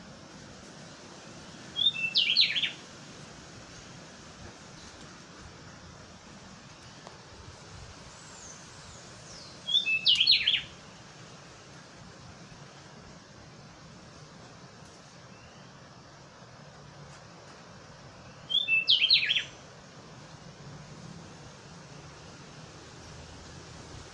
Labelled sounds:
Rufous-breasted Wren (Pheugopedius rutilus)
- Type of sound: song